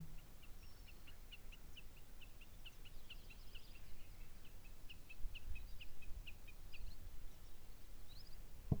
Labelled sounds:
Common Snipe (Gallinago gallinago)
- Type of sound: song
- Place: MH68A_7, Portugal
- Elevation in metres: 550
- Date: 2023-04-12 12:35